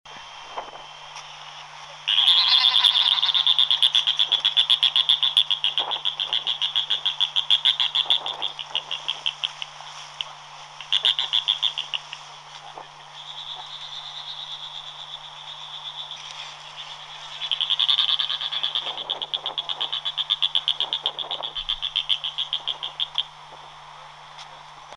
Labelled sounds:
Shy Albatross (Thalassarche cauta)
- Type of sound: nesting birds in colony
- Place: Aukland Islands, New Zealand
- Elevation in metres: 250
- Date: 2000-11-27 09:00